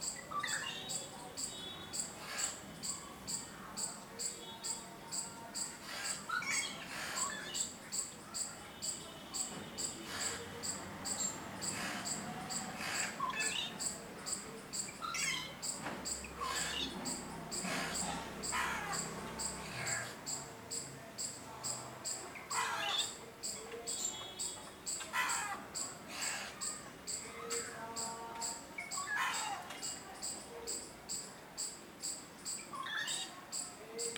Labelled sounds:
Rufous Treepie (Dendrocitta vagabunda)